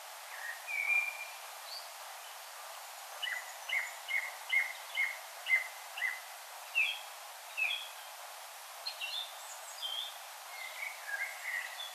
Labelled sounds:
Song Thrush (Turdus philomelos)
- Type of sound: song